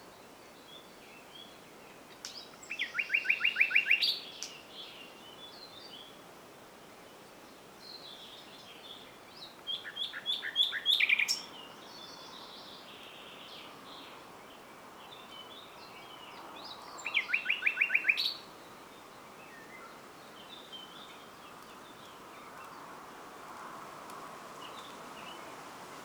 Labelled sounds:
Common Nightingale (Luscinia megarhynchos)
- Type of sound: song
- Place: Gmina Rydzyna (near Robczysko), Leszno County, Greater Poland Voivodeship, Poland
- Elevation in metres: 90
- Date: 2023-05-14 12:31
- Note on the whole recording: Edge of mixed forest with dense underbrush adjacent to meadows. Windy. No edit